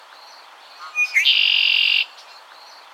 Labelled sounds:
Red-winged Blackbird (Agelaius phoeniceus)
- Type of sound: song
- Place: Kearny, Hudson County, New Jersey, United States
- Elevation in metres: 0
- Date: 2016-06-05 07:30